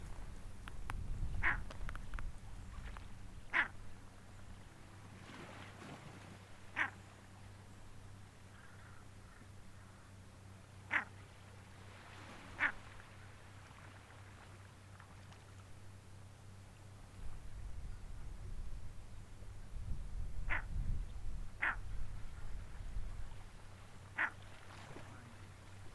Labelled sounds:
Red-breasted Merganser (Mergus serrator)
- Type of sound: alarm call
- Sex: female
- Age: adult
- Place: Kinloch Village Campsite, Highland Council, Scotland, United Kingdom
- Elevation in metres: 10
- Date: 2021-07-15 09:20
- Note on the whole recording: female with 5 young